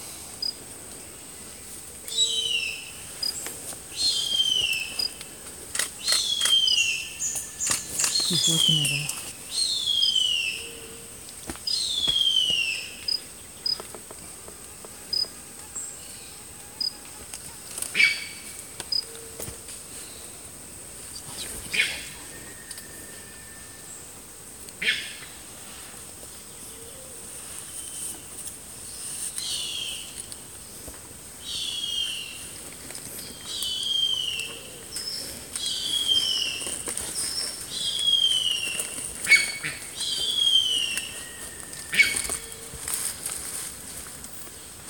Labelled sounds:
Harpy Eagle (Harpia harpyja)
- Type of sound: call
- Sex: female, male
- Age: adult
- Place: Yaviza, Provincia de Darién, Panama
- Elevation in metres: 20
- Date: 2019-11-26 08:30
- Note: Female long screams, male short "vip," - local guide knew sex of birds - near nest with young chick in tall tree; amplified and some extraneous sounds cut out